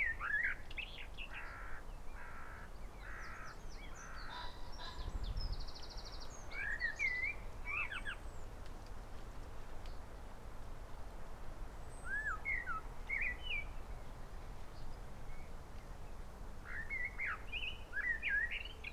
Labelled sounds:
Common Blackbird (Turdus merula)
- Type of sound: song